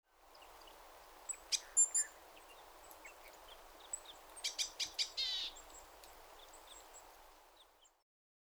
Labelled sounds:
Willow Tit (Poecile montanus)
- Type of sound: call
- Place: Gmina Lipowiec Kościelny, mławski, mazowieckie, Poland
- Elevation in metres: 170
- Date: 2017-01-28 12:00